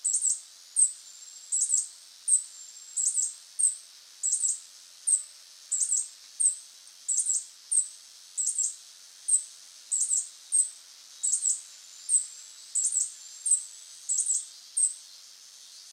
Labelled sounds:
Great-billed Hermit (Phaethornis malaris)
- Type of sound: song